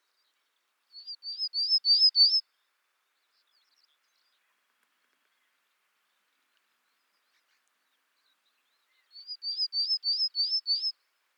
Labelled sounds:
Rosy Pipit (Anthus roseatus)
- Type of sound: song
- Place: Wuyi Shan, Jiangxi, China
- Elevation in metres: 2100
- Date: 2011-04-11 11:00
- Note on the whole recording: An isolated breeding population at the top of Wu Yi Shan. Grassland with scattered shrubs and rocks